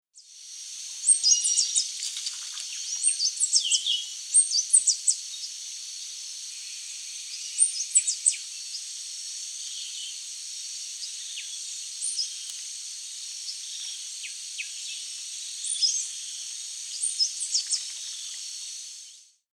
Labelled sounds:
Bicolored Conebill (Conirostrum bicolor)
- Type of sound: song
- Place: Padre Island near Cumaceba lodge, Loreto, Peru
- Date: 2010-07-29 6:30